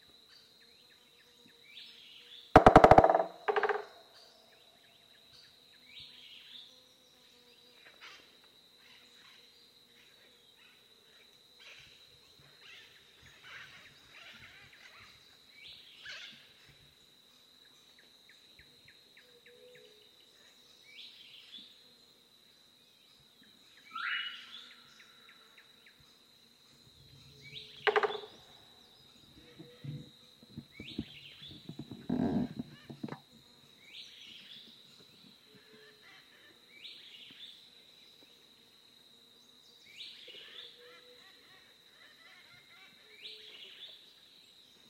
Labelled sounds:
Guayaquil Woodpecker (Campephilus gayaquilensis)
- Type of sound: drumming
- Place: Quebrada Frejolillo - Piura, Peru
- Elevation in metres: 500
- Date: 2015-07-07 07:00
- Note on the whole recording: male drumming with female responding with ligher/shorter drum